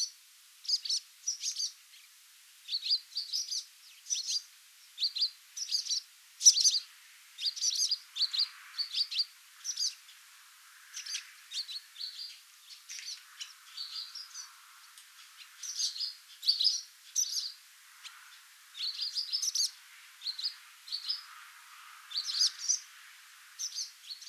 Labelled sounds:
Barn Swallow (Hirundo rustica)
- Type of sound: flight call